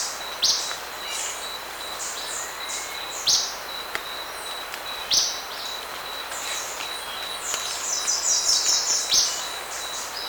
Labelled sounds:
Slate-throated Whitestart (Myioborus miniatus)
- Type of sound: song